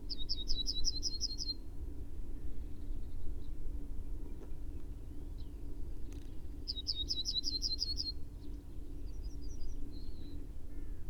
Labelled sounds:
Yellowhammer (Emberiza citrinella)
- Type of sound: song